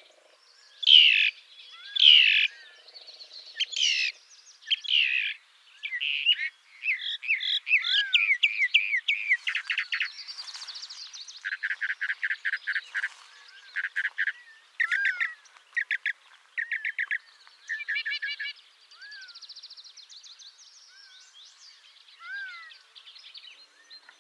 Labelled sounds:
Northern Mockingbird (Mimus polyglottos)
- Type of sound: song